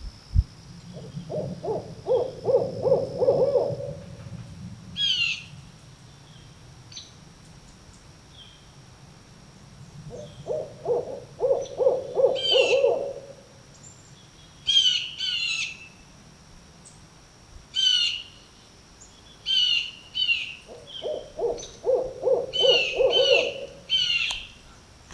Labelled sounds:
Barred Owl (Strix varia)
- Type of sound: song